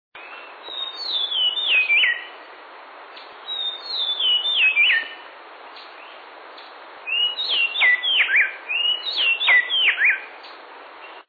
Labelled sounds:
Spot-breasted Wren (Pheugopedius maculipectus)
- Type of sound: song
- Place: Mexico Nueva Becal, Campeche, Mexico